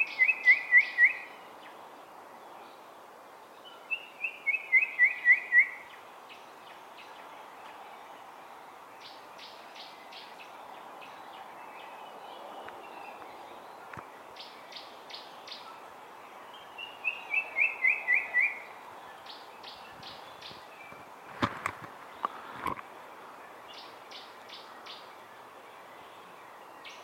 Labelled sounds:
Olive Bushshrike (Chlorophoneus olivaceus)
- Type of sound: song